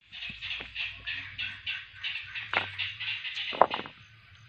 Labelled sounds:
Hildebrandt's Spurfowl (Pternistis hildebrandti)
- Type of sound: call
- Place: Mandegee farm, oloitoktok, Kenya
- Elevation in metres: 1500
- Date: 2020-12-01 18:33
- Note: several heard near thick vegetations at the bank of the tsavo river